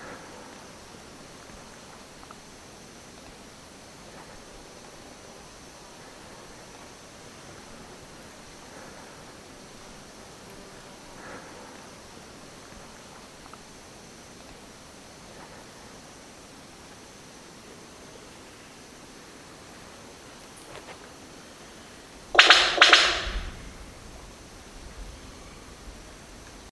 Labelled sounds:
Black Sicklebill (Epimachus fastosus)
- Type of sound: song